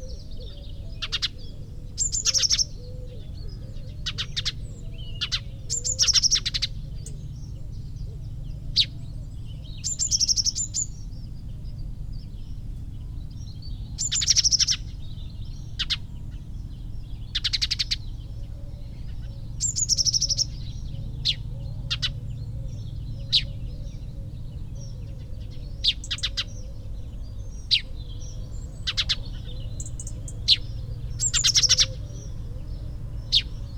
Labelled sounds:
Eurasian Tree Sparrow (Passer montanus)
- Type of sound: call